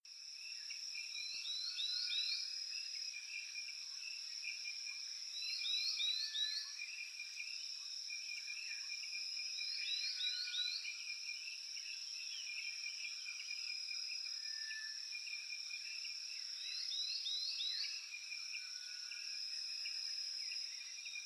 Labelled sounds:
Fraser's Rufous Thrush (Stizorhina fraseri)
- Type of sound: song
- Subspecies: rubicunda
- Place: Forêt d'Ebogo, Nyong-et-So, Cameroon
- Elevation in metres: 650
- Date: 2015-10-18 06:30
- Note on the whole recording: Singing shortly after dawn. Possibly same bird as XC286398, but different song type